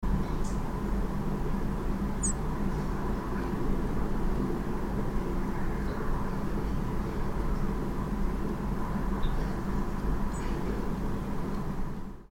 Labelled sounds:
European Robin (Erithacus rubecula)
- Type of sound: nocturnal flight call
- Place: Pihlajamäki, Helsinki, Uusimaa, Finland
- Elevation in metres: 40
- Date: 2023-09-11 05:35